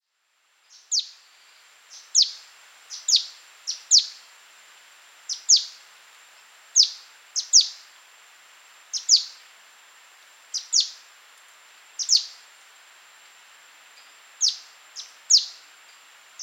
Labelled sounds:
Rufescent Prinia (Prinia rufescens)
- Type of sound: song
- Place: Sabsadao Station, Thablan National Park, Thailand
- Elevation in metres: 280
- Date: 2014-07-03 14:00